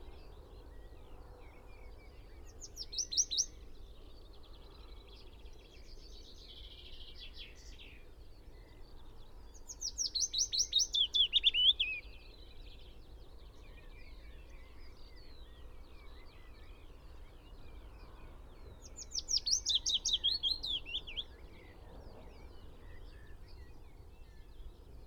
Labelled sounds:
Willow Warbler (Phylloscopus trochilus)
- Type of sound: song
- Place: Ryedale District (near Helperthorpe), North Yorkshire, England, United Kingdom
- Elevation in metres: 90
- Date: 2016-05-07 07:07